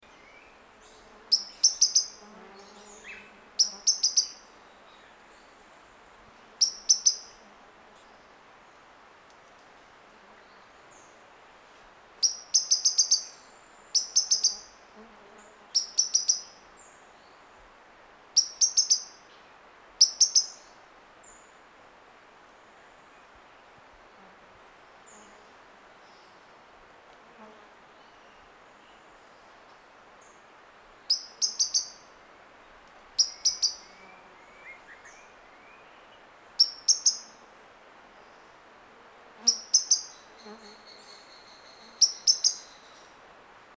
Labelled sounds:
Yellow-lored Tody-Flycatcher (Todirostrum poliocephalum)
- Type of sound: alarm call
- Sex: male
- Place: Caraça Sanctuary Private Reserve, Catas Altas, Minas Gerais, Brazil
- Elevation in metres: 1300
- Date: 2015-08-08 10:30